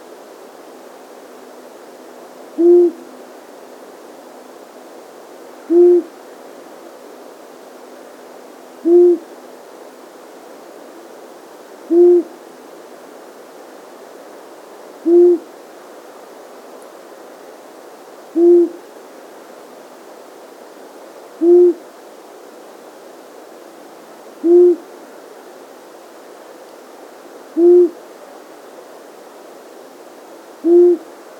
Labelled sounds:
Long-eared Owl (Asio otus)
- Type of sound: song